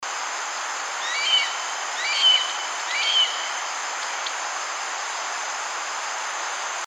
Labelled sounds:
Variable Goshawk (Accipiter hiogaster)
- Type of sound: call
- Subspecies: griseogularis
- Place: north of Weda Resort, Central Halmahera, North Maluku (approx location), Indonesia
- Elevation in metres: 120
- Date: 2014-08-26 09:09